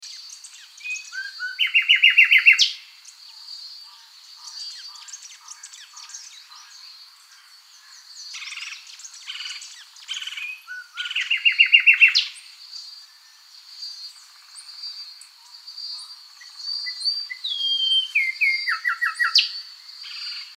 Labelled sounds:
Banded Wren (Thryophilus pleurostictus)
- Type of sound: song
- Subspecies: ravus
- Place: Santa Rosa National Park, Costa Rica
- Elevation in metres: 300